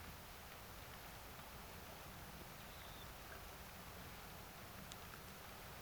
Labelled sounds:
Dunlin (Calidris alpina)
- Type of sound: nocturnal flight call
- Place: Great Britain (near Ashton-in-Makerfield), Greater Manchester, England, United Kingdom
- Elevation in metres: 50
- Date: 2021-05-09 03:05
- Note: recorded on unattended Olympus LS-P4 recorder in suburban garden